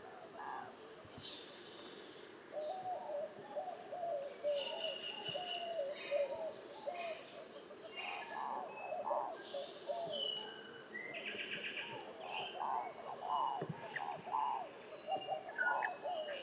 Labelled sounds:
Inca Dove (Columbina inca)